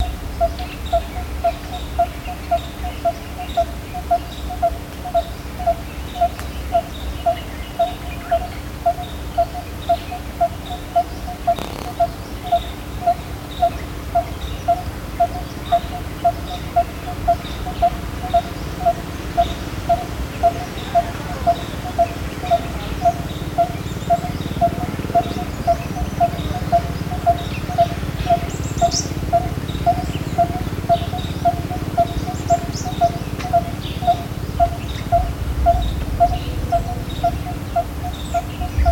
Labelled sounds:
Coppersmith Barbet (Psilopogon haemacephalus)
- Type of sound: call, song
- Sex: male
- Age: adult
- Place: Neemkheda, Jabalpur, Madhya Pradesh, India
- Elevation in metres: 420
- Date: 2020-02-08 09:30